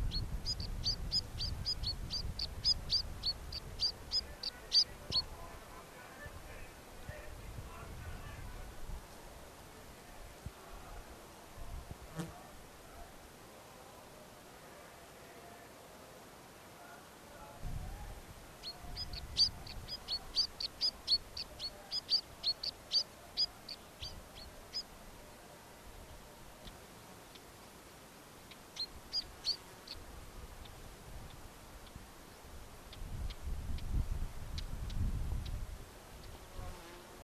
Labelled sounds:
White-winged Snowfinch (Montifringilla nivalis)
- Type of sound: alarm call